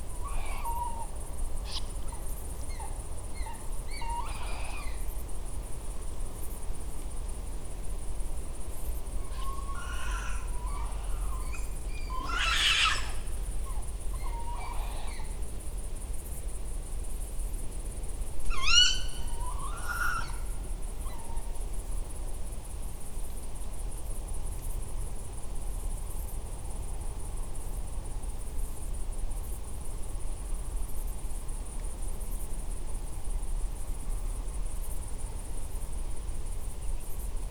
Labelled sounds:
Tawny Owl (Strix aluco)